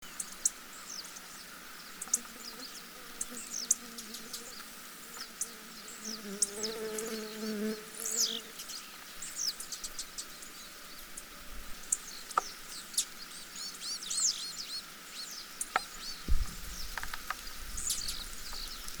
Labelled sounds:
Blue-black Grassquit (Volatinia jacarina)
- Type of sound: call
- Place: Montanha, Espírito Santo, Brazil
- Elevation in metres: 190
- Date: 2018-02-28 15:00
- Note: FCF2434 - Fonoteca Casa da Floresta